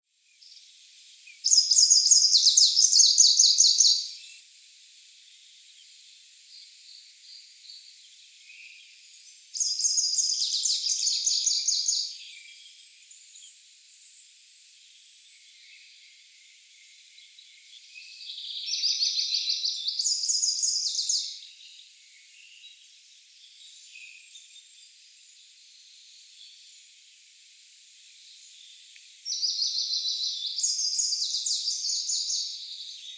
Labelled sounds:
Greenish Warbler (Phylloscopus trochiloides)
- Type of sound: song
- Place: Madonas novads, Vidzeme, Latvia
- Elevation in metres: 100
- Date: 2016-06-25 07:57